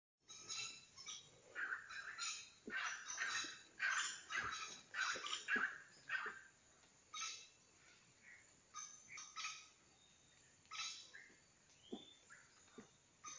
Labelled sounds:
Crimson-crested Woodpecker (Campephilus melanoleucos)
- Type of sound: subsong
- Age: adult
- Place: Yavari (near Santa Rosa de Yavarí), Mariscal Ramón Castilla, Loreto, Peru
- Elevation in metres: 70
- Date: 2022-09-02 10:00
- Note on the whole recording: El individuo fue encontrado forrajeando en el tercio medio del estrato arbóreo de Igapó, en el área selvática de la reserva natural Gamboa, en la zona rural de la municipalidad del centro poblado de Santa Rosa